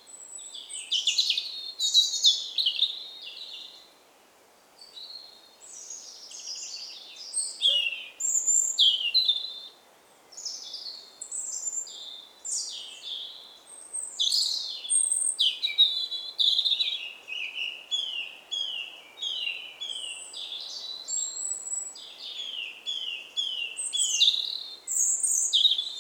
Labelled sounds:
European Robin (Erithacus rubecula)